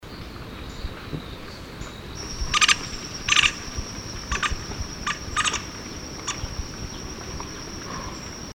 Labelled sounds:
Guayaquil Woodpecker (Campephilus gayaquilensis)
- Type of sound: call
- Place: Guayas: 13.5 km N Salanguillo, Ecuador
- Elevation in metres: 620
- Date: 1992-07-19 9:45